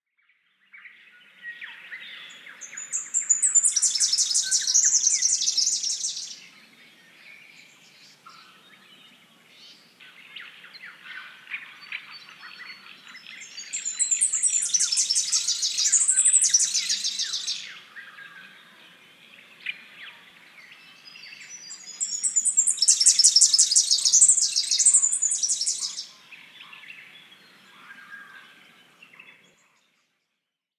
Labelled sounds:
Superb Fairywren (Malurus cyaneus)
- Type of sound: song
- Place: Dunn's Swamp, Wollemi National Park, New South Wales, Australia
- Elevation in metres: 650
- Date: 2016-10-24 07:00